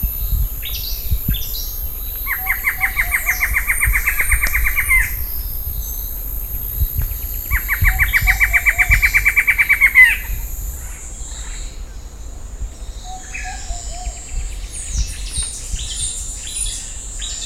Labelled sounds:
Black-hooded Antshrike (Thamnophilus bridgesi)